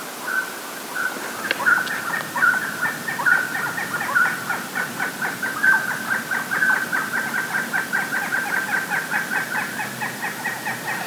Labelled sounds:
Mountain Quail (Oreortyx pictus)
- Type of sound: call
- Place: The Bench, Manzanita Ridge, San Gabriel Mountains, Los Angeles County, California, United States
- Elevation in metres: 1400
- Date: 2019-12-14 06:34
- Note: Recorded in montane chaparral. Multiple groups of mountain quail were in the area. I later saw about 15 from the general direction where these sounds originated. Recorded about 10 minutes before local sunrise. Equipment: Sony PCM-M10 and a Sennheiser ME67. Edits: trimmed and normalized to -3 dB